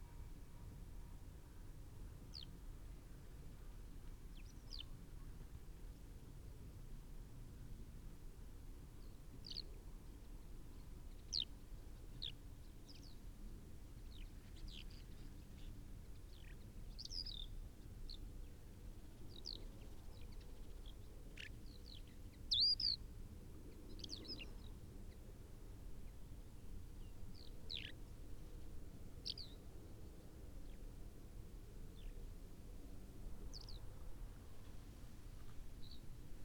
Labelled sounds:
Eurasian Skylark (Alauda arvensis)
- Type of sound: flight call
- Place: Ryedale District (near West Lutton), North Yorkshire, England, United Kingdom
- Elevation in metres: 120
- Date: 2014-07-15 06:39
- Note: Skylark flight call ... not filtered ... parabolic